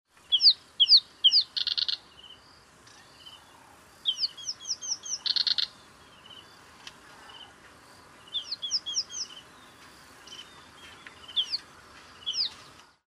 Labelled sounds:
Rattling Cisticola (Cisticola chiniana)
- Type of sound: song
- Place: Polokwane Game Reserve, Polokwane, Limpopo, South Africa
- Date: 2013-02-04 08:00